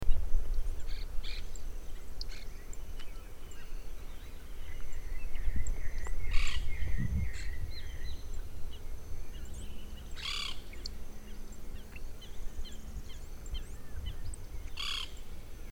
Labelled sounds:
Monk Parakeet (Myiopsitta monachus)
- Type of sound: call
- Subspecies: monachus
- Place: Forestal Belga (Cruce Caballero), San Pedro, Misiones, Argentina
- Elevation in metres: 420
- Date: 2019-10-20 10:00
- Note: BLL536-14 "AVES ARGENTINAS/AOP Inventario Fauna"